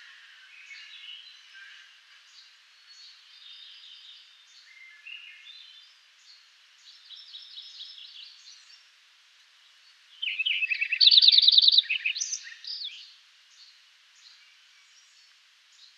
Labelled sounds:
Lincoln's Sparrow (Melospiza lincolnii)
- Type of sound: song